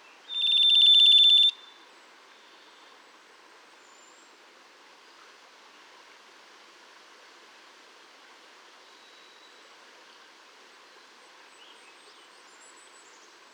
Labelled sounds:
Varied Thrush (Ixoreus naevius)
- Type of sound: song